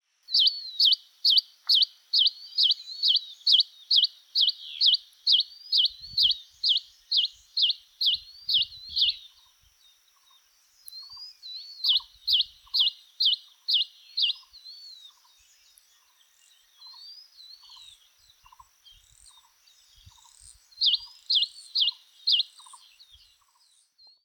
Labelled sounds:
Hill Prinia (Prinia superciliaris)
- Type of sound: song
- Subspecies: superciliaris
- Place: Muang Nan Highlands (Buffalo farm area), Luang Prabang, Laos
- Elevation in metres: 1700
- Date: 2024-04-13 10:15